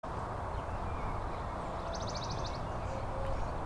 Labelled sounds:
Western Bonelli's Warbler (Phylloscopus bonelli)
- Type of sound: song
- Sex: male
- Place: parque amate, sevilla, andalucía, Spain
- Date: 2014-05-03
- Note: A strophe of a migratory bird. An urban park with much great trees but only a bit of bushes. Una sola estrofa suelta de un ave en paso migratorio. Esta especie no cría en la zona. Un gran parque urbano con muchos y grandes árboles, abundante hierba natural y pocos arbustos